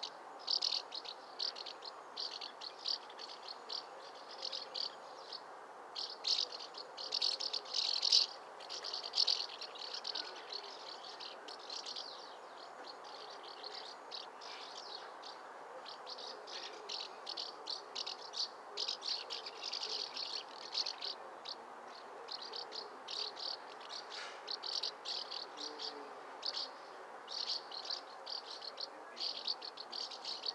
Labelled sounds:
Common House Martin (Delichon urbicum)
- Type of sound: flight call